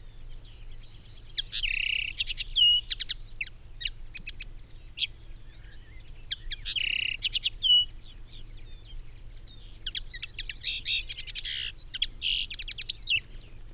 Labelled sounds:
Common Linnet (Linaria cannabina)